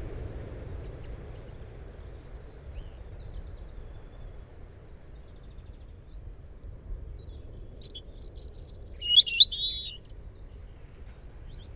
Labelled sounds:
European Robin (Erithacus rubecula)
- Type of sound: song